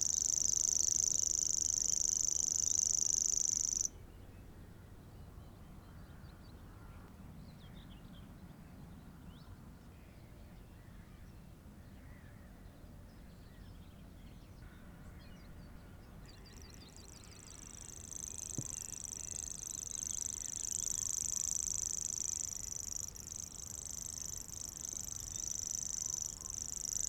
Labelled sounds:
Common Grasshopper Warbler (Locustella naevia)
- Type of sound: song